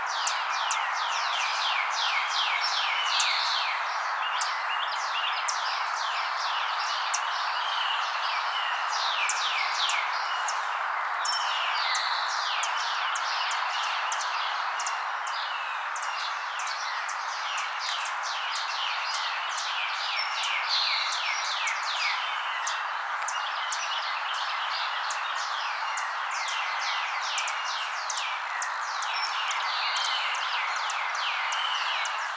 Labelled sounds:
Calliope Hummingbird (Selasphorus calliope)
- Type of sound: call